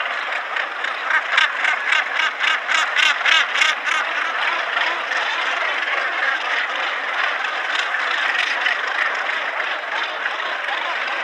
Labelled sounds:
Northern Gannet (Morus bassanus)
- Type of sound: call